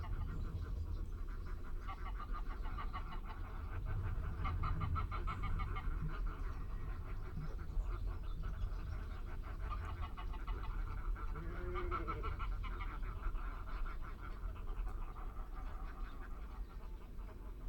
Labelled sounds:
Greylag Goose (Anser anser)